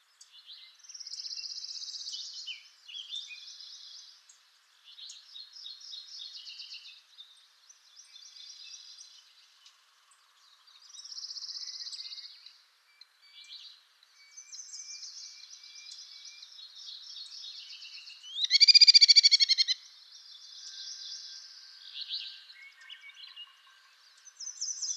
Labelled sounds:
Merlin (Falco columbarius)
- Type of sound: call